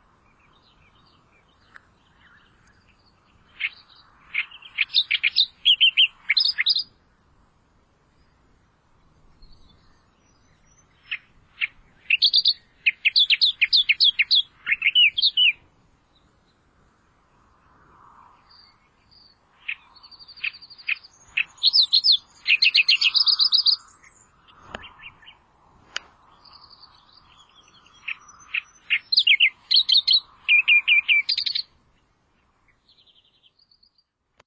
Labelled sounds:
Australian Reed Warbler (Acrocephalus australis)
- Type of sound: song